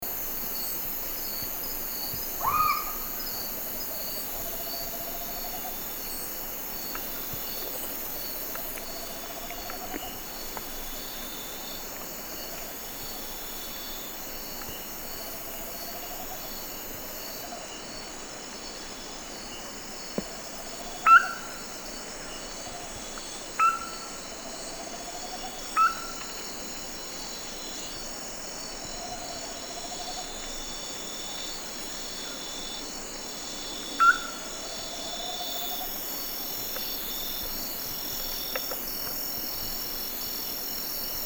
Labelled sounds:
Short-tailed Nighthawk (Lurocalis semitorquatus)
- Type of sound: canto
- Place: Fazenda Alvorada, Dois Irmaos-TO, Tocantins, Brazil
- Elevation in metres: 330
- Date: 2016-03-06 19:05